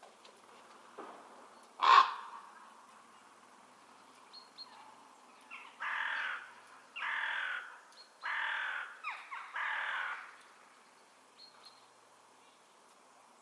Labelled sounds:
Northern Raven (Corvus corax)
- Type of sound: call